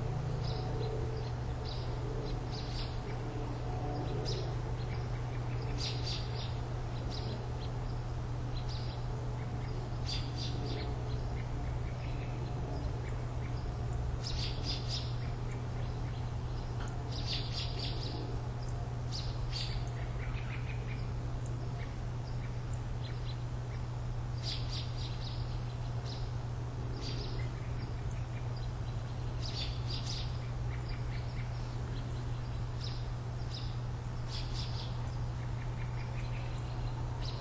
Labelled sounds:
American Robin (Turdus migratorius)
- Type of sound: call